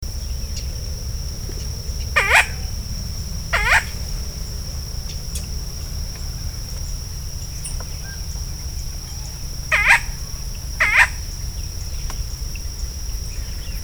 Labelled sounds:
Cuban Green Woodpecker (Xiphidiopicus percussus)
- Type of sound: call
- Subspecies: percussus
- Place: La Turba, Cienaga Zapata, Matanzas, Cuba
- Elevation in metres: 10
- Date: 2014-10-28 07:00
- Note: Woodland edge in sawgrass swamp